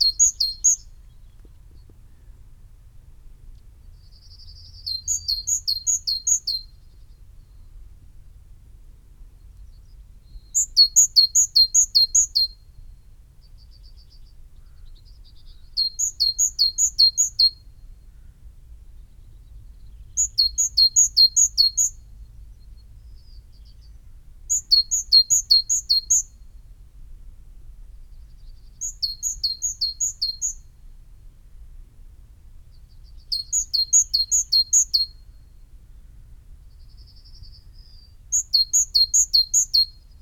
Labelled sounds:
Great Tit (Parus major)
- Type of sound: song